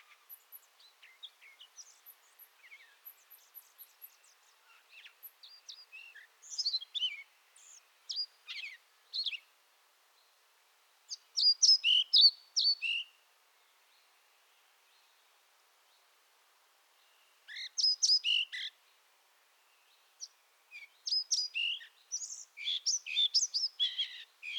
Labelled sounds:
European Pied Flycatcher (Ficedula hypoleuca)
- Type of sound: song